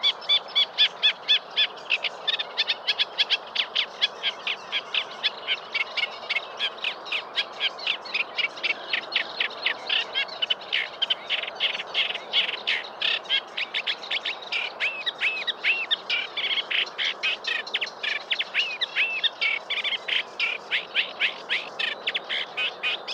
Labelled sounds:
Eurasian Reed Warbler (Acrocephalus scirpaceus)
- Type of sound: song